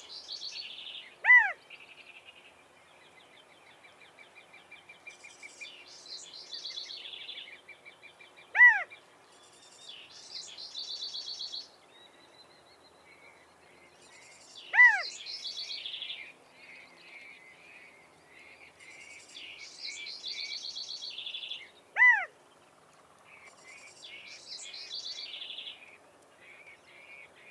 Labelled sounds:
California Quail (Callipepla californica)
- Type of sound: call